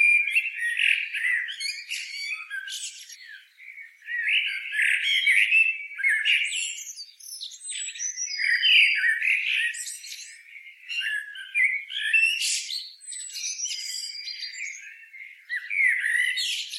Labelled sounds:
Common Blackbird (Turdus merula)
- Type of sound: song